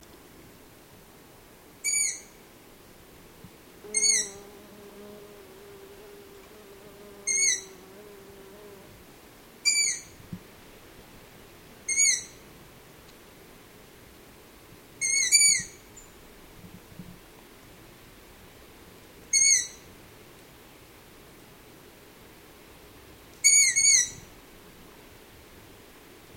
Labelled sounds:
Long-eared Owl (Asio otus)
- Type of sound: begging call
- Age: juvenile
- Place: Lake Hughes Road, Los Angeles County, California, United States
- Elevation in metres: 600
- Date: 2016-05-20 20:03
- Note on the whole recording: Fledgling begging calls recorded a few minutes after sunset. There were four fledglings and at least three were vocalizing. All four birds had fledged. Recorded in thick trees along a riparian corridor with an active creek. Equipment: Sony PCM-M10, Sennheiser ME62, and a Telinga 22 inch parabola. Modifications to the file: None